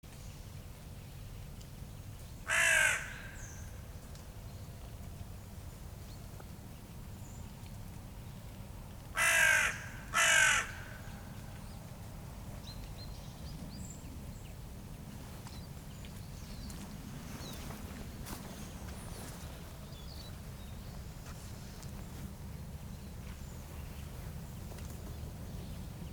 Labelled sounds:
Hooded Crow (Corvus cornix)
- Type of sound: call, flight call
- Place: Zvenigovsky District, Mari El Republic, Russian Federation
- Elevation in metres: 60
- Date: 2013-09-13 09:00